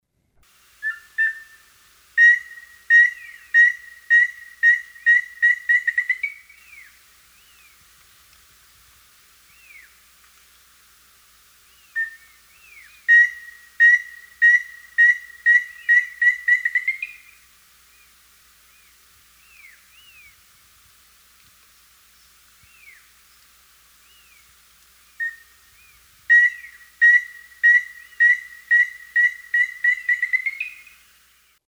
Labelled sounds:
Chestnut-naped Antpitta (Grallaria nuchalis)
- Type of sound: song
- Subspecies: nuchalis
- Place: Loja: Cajanuma, Ecuador
- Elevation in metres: 2850